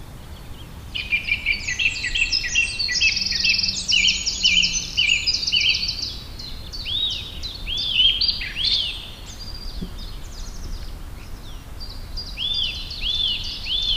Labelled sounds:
Song Thrush (Turdus philomelos)
- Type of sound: song
- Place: Biscarrosse, Landes, Aquitaine, France
- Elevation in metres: 20
- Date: 2015-04-02 11:00
- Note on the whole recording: Bird singing from tree top along a canal between two lakes. This recording is almost a "competition" between two noisy birds, Turdus philomelos and Sitta europea. Both were singing and calling loudly on each side of the canal. The nuthatch was invisible. We heard a bird of prey at about 1,24 - 1,25 and we saw it, but too far. Probably a Black Kite (Milvus migrans) currently breeding in our region